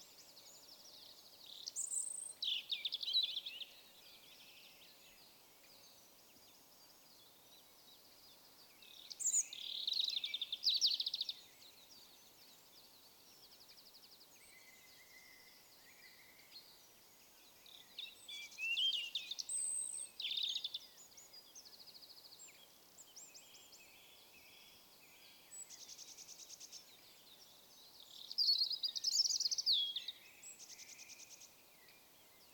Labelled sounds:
European Robin (Erithacus rubecula)
- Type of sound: song